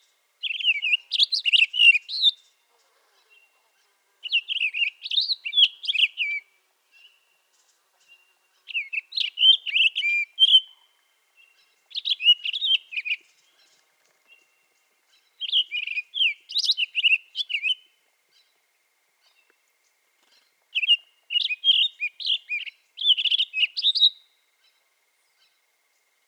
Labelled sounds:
Townsend's Solitaire (Myadestes townsendi)